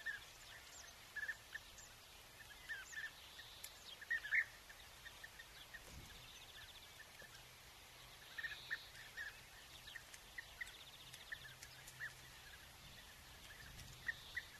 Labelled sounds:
European Bee-eater (Merops apiaster)